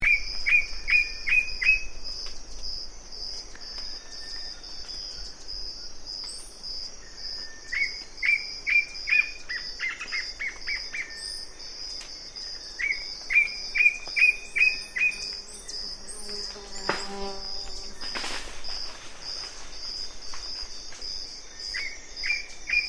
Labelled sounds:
Black Antbird (Cercomacroides serva)
- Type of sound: song
- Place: Manu Learning Center, Madre de Dios, Peru
- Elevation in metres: 500
- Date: 2011-06-22 06:18
- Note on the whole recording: Natural song. About half a km from the lodge grounds in advanced secondary forest